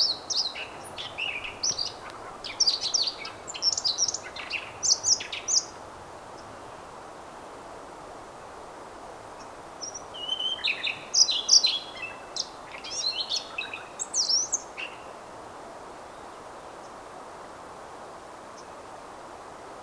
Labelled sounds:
Siberian Rubythroat (Calliope calliope)
- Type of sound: song